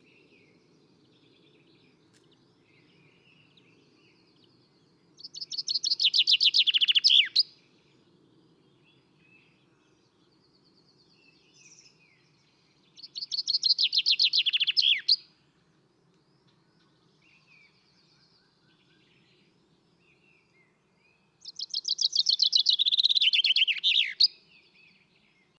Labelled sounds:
Common Chaffinch (Fringilla coelebs)
- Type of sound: song